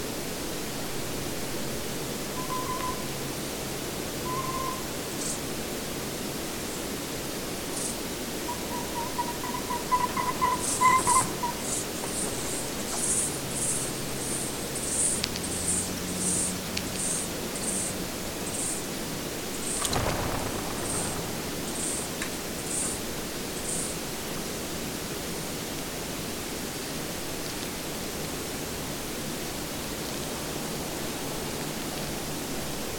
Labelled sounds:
Northern Saw-whet Owl (Aegolius acadicus)
- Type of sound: begging call, call, hatchling or nestling
- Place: Cedar Spring, San Gabriel Mountains, Los Angeles County, California, United States
- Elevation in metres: 2100
- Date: 2020-07-14 21:33